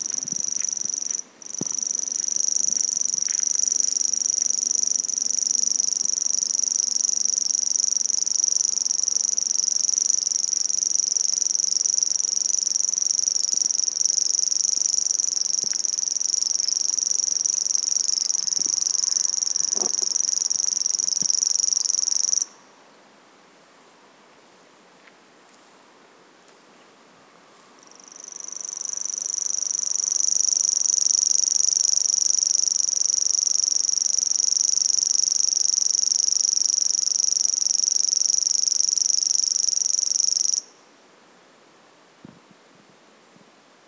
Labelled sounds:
Common Grasshopper Warbler (Locustella naevia)
- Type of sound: song